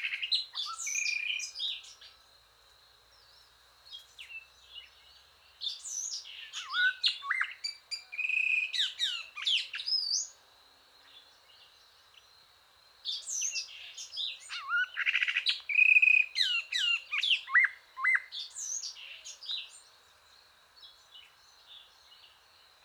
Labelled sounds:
Blue Mockingbird (Melanotis caerulescens)
- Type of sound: song